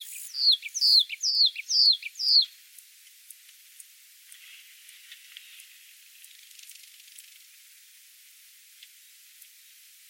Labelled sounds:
Golden-breasted Bunting (Emberiza flaviventris)
- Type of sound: call, song
- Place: Adelaide, Amatole, Eastern Cape, South Africa
- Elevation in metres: 500
- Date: 2016-04-03 11:30
- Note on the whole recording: Bird seen calling from an Acacia Karoo tree